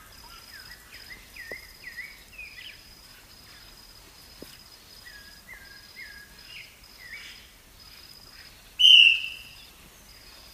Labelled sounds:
Brown Tinamou (Crypturellus obsoletus)
- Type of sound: call